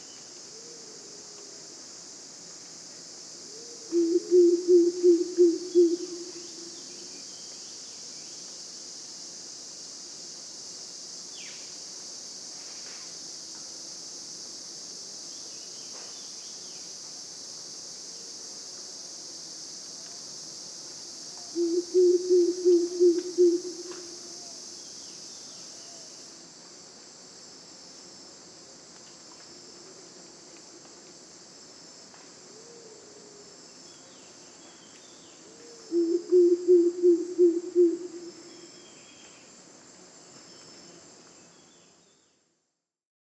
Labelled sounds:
Spectacled Imperial Pigeon (Ducula perspicillata)
- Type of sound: song